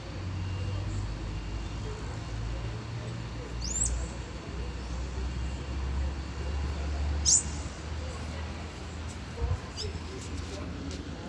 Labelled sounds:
Palm Tanager (Thraupis palmarum)
- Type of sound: call
- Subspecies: palmarum
- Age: adult
- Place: Jardim Icaraí, Niterói, Rio de Janeiro, Brazil
- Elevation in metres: 10
- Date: 2020-03-22 09:20